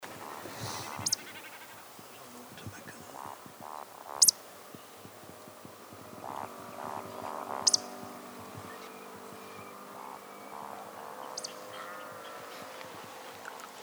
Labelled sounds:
Eurasian Woodcock (Scolopax rusticola)
- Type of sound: call, song, roding calls
- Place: Yateholme plantation, Holmfirth, West Yorkshire, United Kingdom
- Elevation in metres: 340
- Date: 2016-06-03 22:15